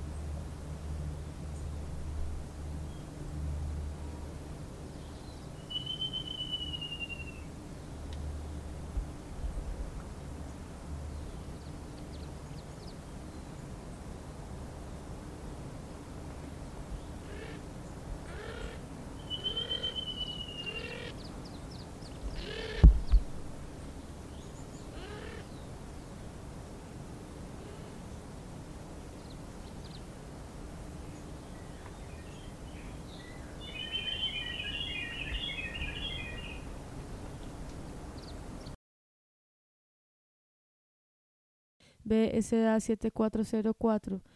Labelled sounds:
Slaty-crowned Antpitta (Grallaricula nana)